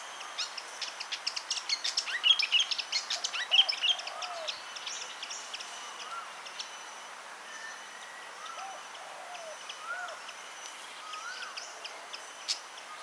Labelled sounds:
Malaysian Pied Fantail (Rhipidura javanica)
- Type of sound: song
- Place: Jurong Lake Gardens, Singapore
- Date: 2022-01-23 14:29
- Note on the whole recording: Soft, uncommon vocalisation, typical song at the end